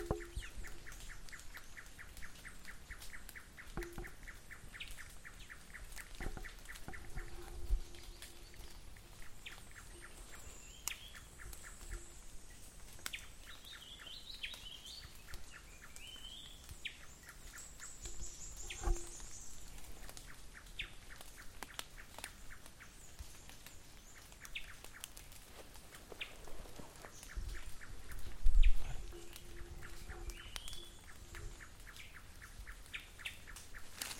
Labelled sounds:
Blackish Tapaculo (Scytalopus latrans)
- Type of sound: song
- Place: Santa Rosa de Osos, Antioquia, Colombia
- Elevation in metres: 2700
- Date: 2016-04-14 06:00
- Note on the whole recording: A male vocally active on the ground of an small andean forest fragment (forest interior). Recording distance was probably 7 meters